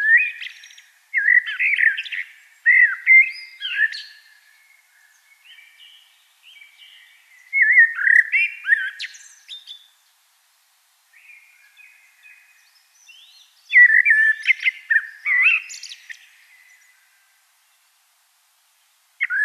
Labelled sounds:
Common Blackbird (Turdus merula)
- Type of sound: song